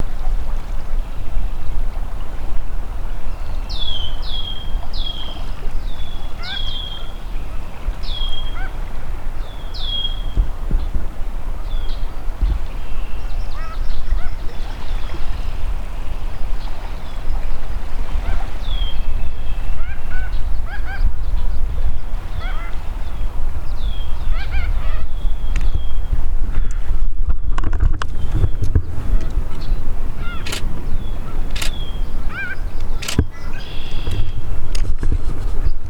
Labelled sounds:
Marbled Godwit (Limosa fedoa)
- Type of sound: alarm call, flight call
- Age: adult
- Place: Portage Point (near Escanaba), Delta County, Michigan, United States
- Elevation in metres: 180
- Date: 2022-04-22 07:30
- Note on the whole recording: Unmodified recording. Three Marbled Godwits were feeding within 2 meters of shore near a Herring Gull. They were observed foraging for a long time (at least 15 minutes) while they were moving gradually westward. I stayed close to the marsh vegetation as I followed them, so they would not see me. I could see the pink bill base and dark legs from a long distance because the rising sun illuminated them. A juvenile eagle had been flying over the point, making quite a few passes at possible prey, but I did not see it come near the beach. However, a Red-winged Blackbird suddenly made several loud alarm calls. All three birds became alert immediately, standing erect, looking around, then made alarm calls, too, and took off, first towards me, then circled around and flew southwest. (I put a photo of them on Flickr). As they took off they made more alarm calls, which were recorded. The recording starts with them quietly feeding, then the RWBB alarm calls, during which the first godwit alarm call is made, and continues until the birds were out of sight. My camera shutter clicks can be heard at the end